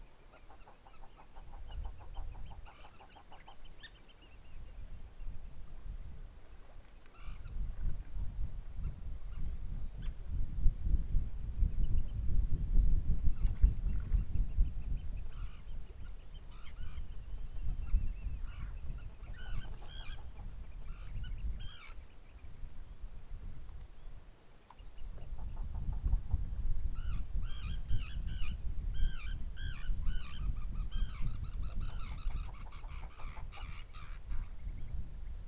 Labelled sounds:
Common Tern (Sterna hirundo)